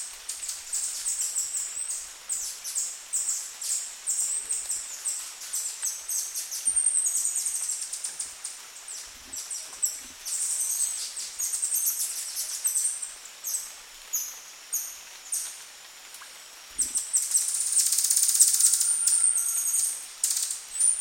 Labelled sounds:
Crimson Topaz (Topaza pella)
- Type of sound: alarm call